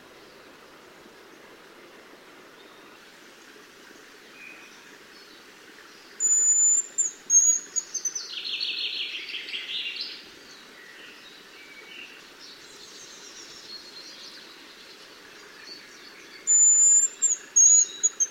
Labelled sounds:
Hazel Grouse (Tetrastes bonasia)
- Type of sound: song